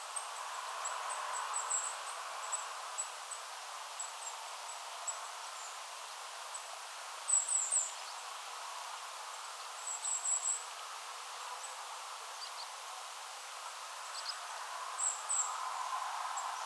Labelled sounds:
Goldcrest (Regulus regulus)